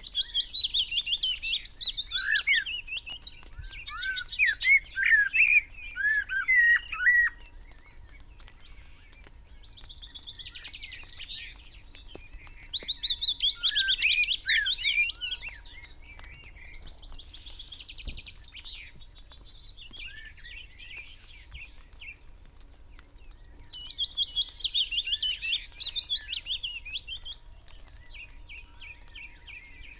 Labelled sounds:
Common Blackbird (Turdus merula)
- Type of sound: song